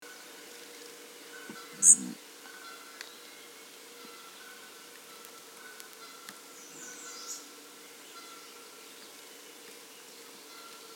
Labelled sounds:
Indigo Bunting (Passerina cyanea)
- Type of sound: call, song
- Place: Forestville/Mystery Cave State Park, Fillmore County, Minnesota, United States
- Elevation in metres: 380
- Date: 2015-05-09 06:30